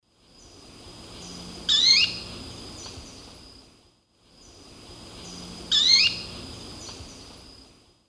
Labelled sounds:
Jet Manakin (Chloropipo unicolor)
- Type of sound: call, song
- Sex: male
- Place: Morona-Santiago: w-slope Cord. de Cutucú, Ecuador
- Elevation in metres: 1700
- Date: 2002-08-19 11:20